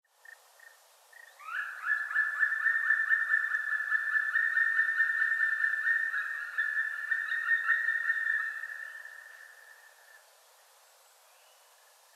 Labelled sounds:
Black Woodpecker (Dryocopus martius)
- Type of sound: call
- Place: Tartu, Tartumaa, Estonia
- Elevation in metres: 70
- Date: 2016-03-06 09:57